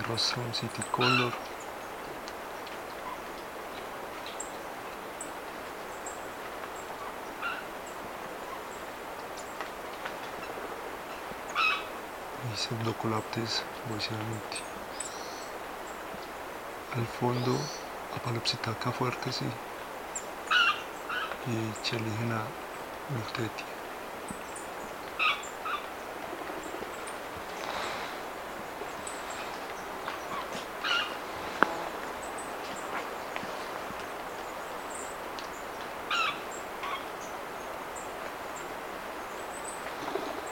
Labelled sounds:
Fuertes's Parrot (Hapalopsittaca fuertesi)